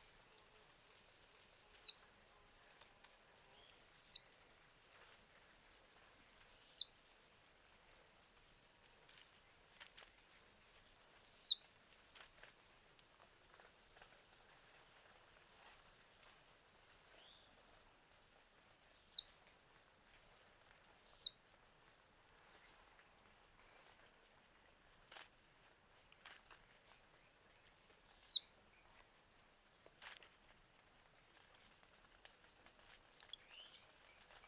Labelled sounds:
Yellow-throated Tanager (Iridosornis analis)